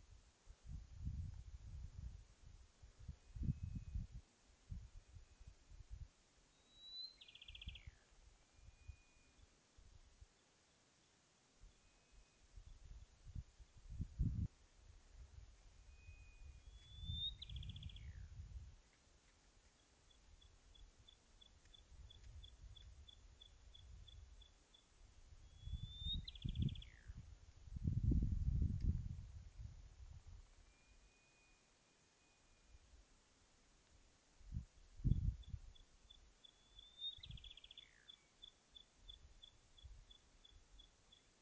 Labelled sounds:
African Rock Pipit (Anthus crenatus)
- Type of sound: song